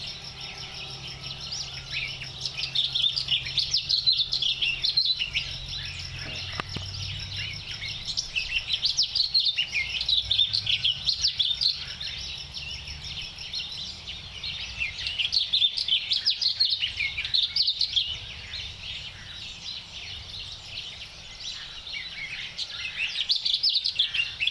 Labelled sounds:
Orange River White-eye (Zosterops pallidus)
- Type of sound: song